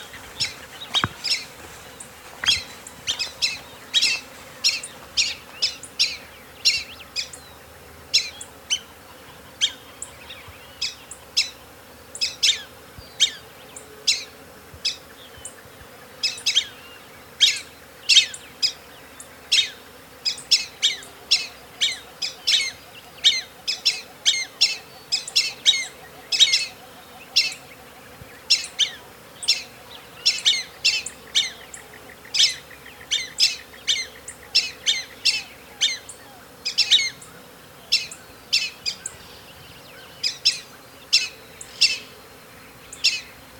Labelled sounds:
Black-bellied Whistling Duck (Dendrocygna autumnalis)
- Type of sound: call
- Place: Blumental, Teniente Primero Manuel Irala Fernández, Presidente Hayes, Paraguay
- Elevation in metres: 110
- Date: 2014-09-17 07:00
- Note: four birds perched atop a tree